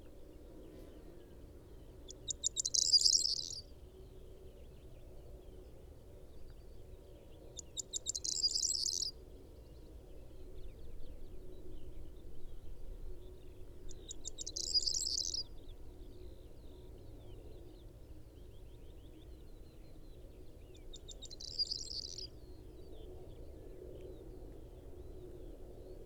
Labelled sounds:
Corn Bunting (Emberiza calandra)
- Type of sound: song